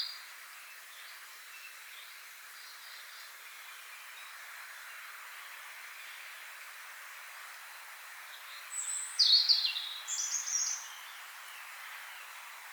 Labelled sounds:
European Robin (Erithacus rubecula)
- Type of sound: song